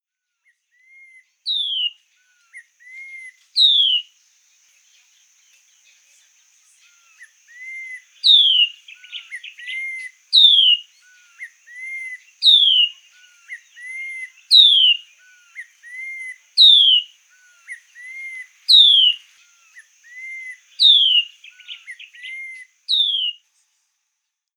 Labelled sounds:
Oriole Warbler (Hypergerus atriceps)
- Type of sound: song
- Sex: male
- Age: adult
- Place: Kotu Bridge, Gambia
- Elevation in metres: 0
- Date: 2021-11-20 09:01